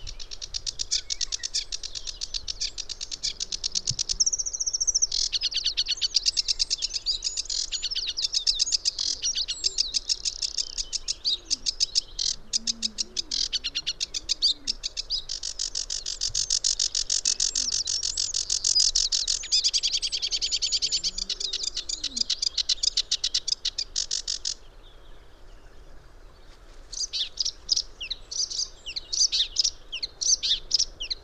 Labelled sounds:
Sedge Warbler (Acrocephalus schoenobaenus)